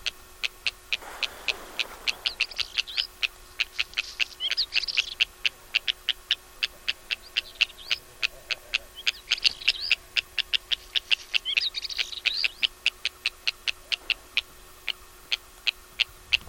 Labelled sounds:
Tibetan Partridge (Perdix hodgsoniae)
- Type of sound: call